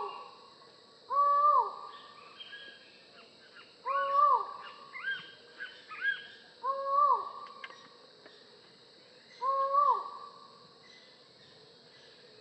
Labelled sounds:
Collared Forest Falcon (Micrastur semitorquatus)
- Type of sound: call